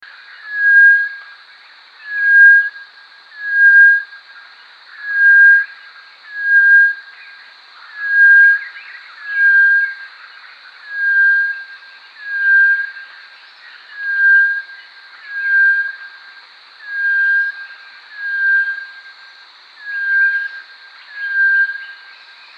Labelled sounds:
East Coast Boubou (Laniarius sublacteus)
- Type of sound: song
- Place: Amani Mountain Reserve, Tanga, Tanzania
- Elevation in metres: 1100
- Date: 2017-10-16 09:37